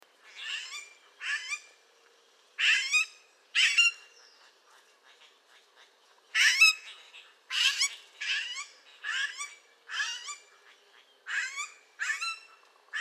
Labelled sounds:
Mexican Cacique (Cassiculus melanicterus)
- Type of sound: call
- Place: Tecuitata (pueblo), Nayarit, Mexico
- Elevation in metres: 500
- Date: 2019-04-28 09:33